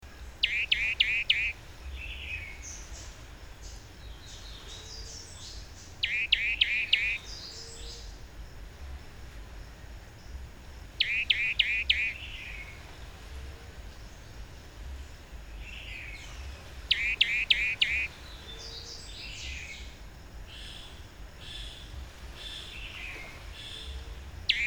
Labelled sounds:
Mangrove Vireo (Vireo pallens)
- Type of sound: song
- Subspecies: pallens
- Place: Tarcoles River mouth, Costa Rica
- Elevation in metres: 0
- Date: 2011-02-20 12:45